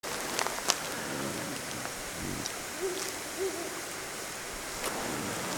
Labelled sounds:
Ural Owl (Strix uralensis)
- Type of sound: flight call
- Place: Zvenigovskiy rayon, Respublika Mariy El, Russian Federation
- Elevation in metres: 80
- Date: 2015-03-14 23:00